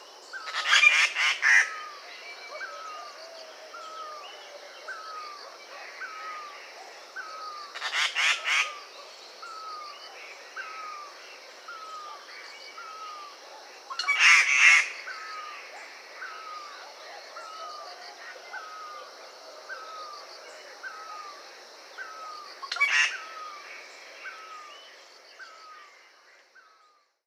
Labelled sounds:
Grey Treepie (Dendrocitta formosae)
- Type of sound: call